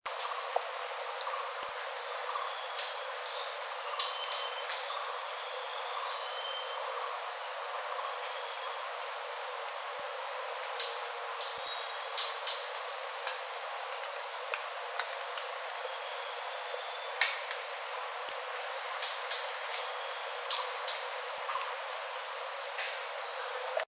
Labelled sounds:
Pygmy Cupwing (Pnoepyga pusilla)
- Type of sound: song
- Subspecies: lepida
- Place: Sumatra, Gunung Kerinci, Indonesia
- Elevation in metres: 1900
- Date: 2018-07-05 17:30